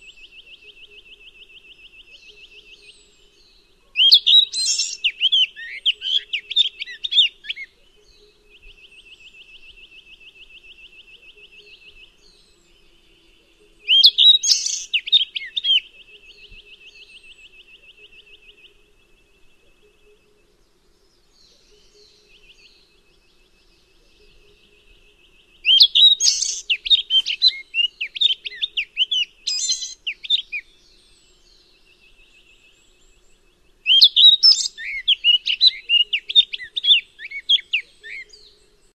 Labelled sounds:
Green-backed Flycatcher (Ficedula elisae)
- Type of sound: song
- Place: Xialongmen National Forest Reserve, Beijing, China